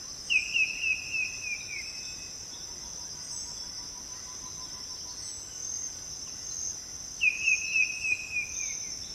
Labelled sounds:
Blue-breasted Kingfisher (Halcyon malimbica)
- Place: Bakoumba, Lekoko, Haut-Ogooue, Gabon
- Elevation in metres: 550
- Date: 2021-08-15 07:52
- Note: Flying between two forest patches